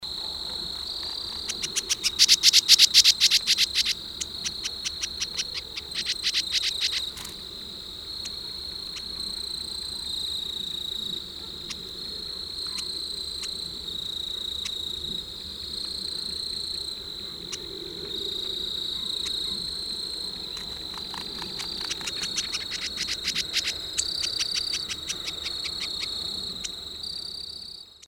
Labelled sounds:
Lesser Grass Finch (Emberizoides ypiranganus)
- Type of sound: call, song
- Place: Sao Jose dos Pinhais, Brazil
- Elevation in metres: 900
- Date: 2002-07-02 17:27
- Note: Fazenda S‹o Pedro. Wet grassland. Single bird perched on low bush